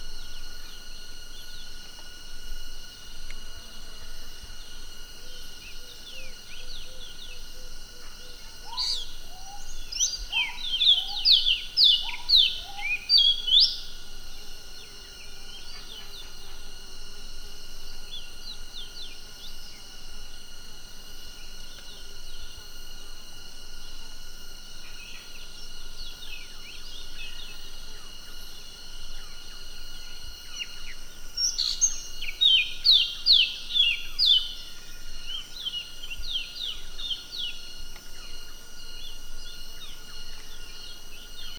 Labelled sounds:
Yellow-throated White-eye (Zosterops metcalfii)
- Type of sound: song